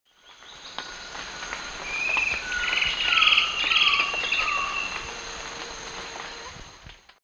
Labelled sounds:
Tschudi's Woodcreeper (Xiphorhynchus chunchotambo)
- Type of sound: song
- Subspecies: napensis
- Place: Loreto: right (w) bank Río Morona, ca. 54 km NNW of mouth of river, Peru
- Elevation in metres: 140